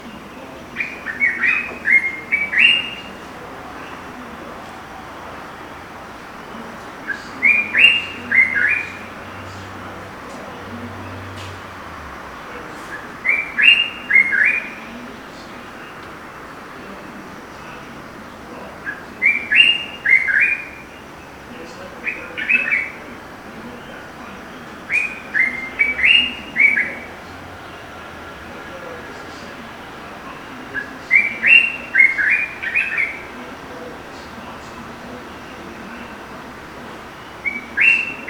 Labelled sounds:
Dark-capped Bulbul (Pycnonotus tricolor)
- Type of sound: song
- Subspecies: layardi
- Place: Research Flats on campus, University of Dar es salaam, Tanzania
- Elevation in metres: 100
- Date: 2018-10-27 05:40